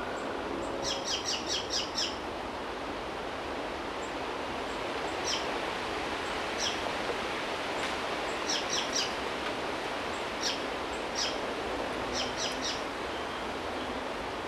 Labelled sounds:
Icterine Warbler (Hippolais icterina)
- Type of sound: song